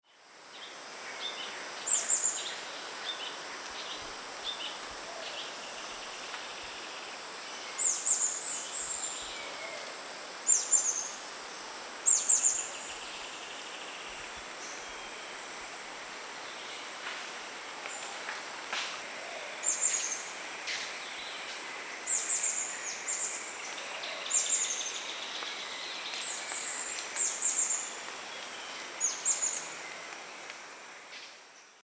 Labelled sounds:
White-throated Manakin (Corapipo gutturalis)
- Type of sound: song, song at lek
- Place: Régina, grande Montagne tortue Bélizon, French Guiana
- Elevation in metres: 200
- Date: 2010-09-22